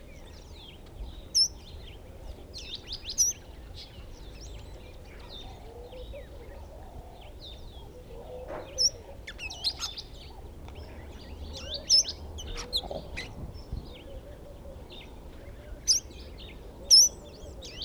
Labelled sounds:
Malachite Sunbird (Nectarinia famosa)
- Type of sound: call